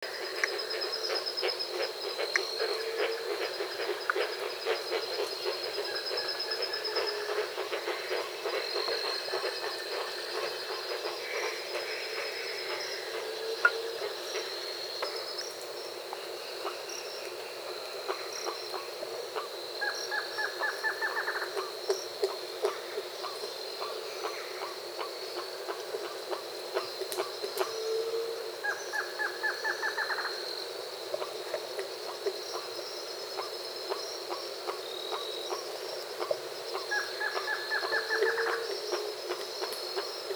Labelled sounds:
Rusty-margined Guan (Penelope superciliaris)
- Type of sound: alarm call
- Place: Carlos Chagas, Minas Gerais, Brazil
- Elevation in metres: 280
- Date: 2019-08-23 05:30
- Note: FCF 2749